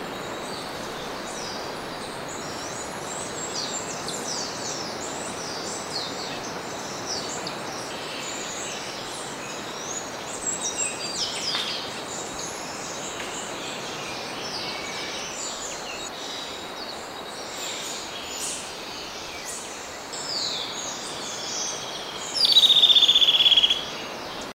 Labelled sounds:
Streak-headed Woodcreeper (Lepidocolaptes souleyetii)
- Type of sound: song